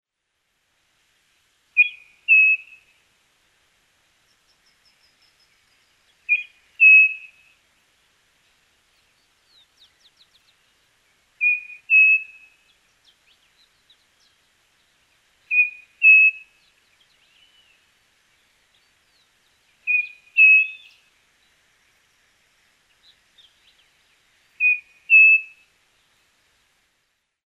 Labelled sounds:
Striped Cuckoo (Tapera naevia)
- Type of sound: song
- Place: Paso de Las Tropas, Villa General Belgrano, Calamuchita, Cordoba, Argentina
- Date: 2002-11-30